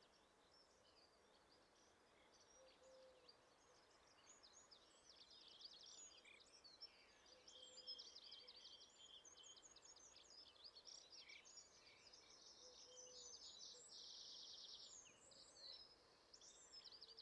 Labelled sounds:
Song Thrush (Turdus philomelos)